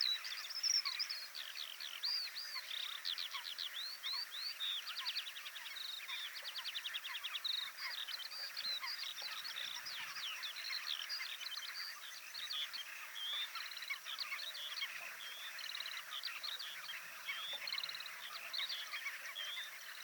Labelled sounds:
Eurasian Skylark (Alauda arvensis)
- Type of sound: song